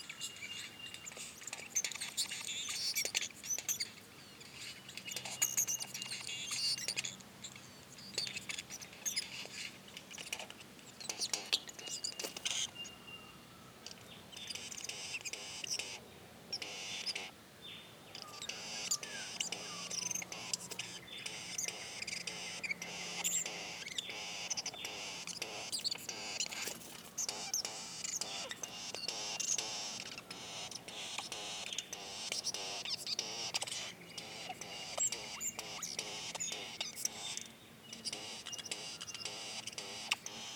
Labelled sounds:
Regent Bowerbird (Sericulus chrysocephalus)